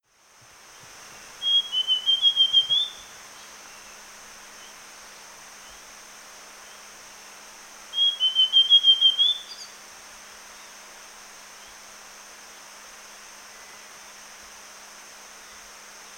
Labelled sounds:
Pale Blue Flycatcher (Cyornis unicolor)
- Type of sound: song
- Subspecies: cyanopolia
- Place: Gunung Halimun-Salak National Park, West Java, Indonesia
- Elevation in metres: 1100
- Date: 2016-11-21 10:00